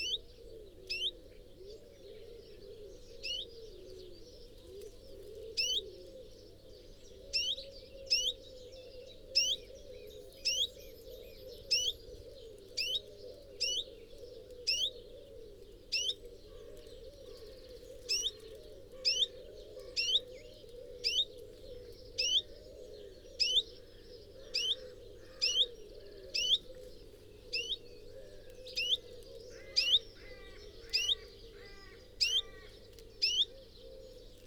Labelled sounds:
Common Chiffchaff (Phylloscopus collybita)
- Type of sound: call